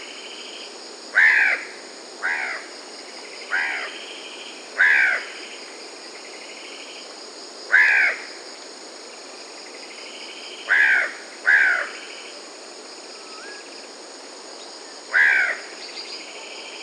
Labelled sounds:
Small Crow (Corvus samarensis)
- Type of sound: call